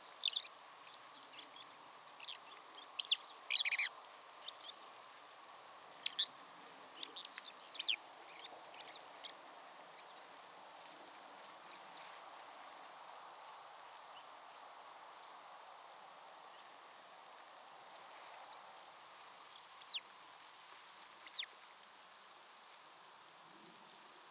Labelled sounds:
Eurasian Skylark (Alauda arvensis)